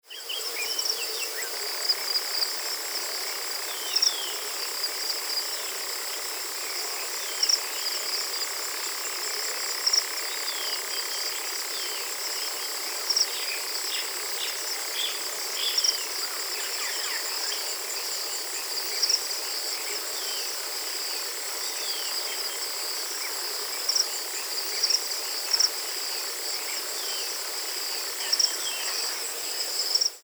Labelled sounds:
Long-tailed Nightjar (Caprimulgus climacurus)
- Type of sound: song
- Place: Paraa, Murchinson Falls National Park, NW Uganda, Uganda
- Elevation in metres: 650
- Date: 2015-03-12 05:50